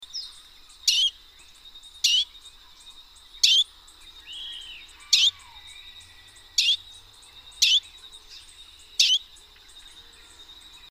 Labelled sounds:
Chiriqui Yellowthroat (Geothlypis chiriquensis)
- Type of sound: call
- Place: San Joaquin Marsh, San Vito, Puntarenas, Costa Rica
- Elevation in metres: 1100
- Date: 2011-02-08 06:10
- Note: response to playback of XC71502, from a female bird